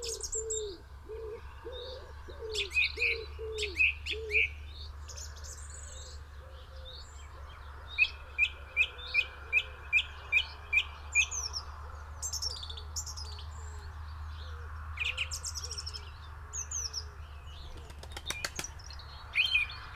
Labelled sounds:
Song Thrush (Turdus philomelos)
- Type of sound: song